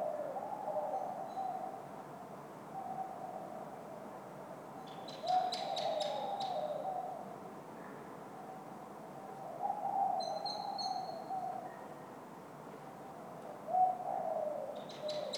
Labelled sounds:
Chinese Blackbird (Turdus mandarinus)